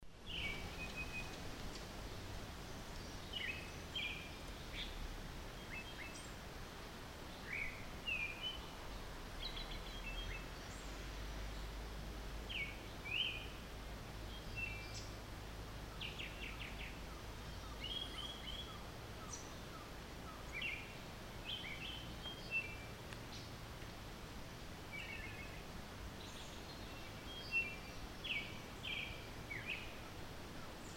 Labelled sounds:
Black Thrush (Turdus infuscatus)
- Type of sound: song
- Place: Parque Nacional La Tigra (Jutiapa Centro de Visitantes), Francisco Morazan, Honduras
- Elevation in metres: 1900
- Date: 2015-04-11 17:15
- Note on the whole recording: In tall cloud forest just below the visitor's center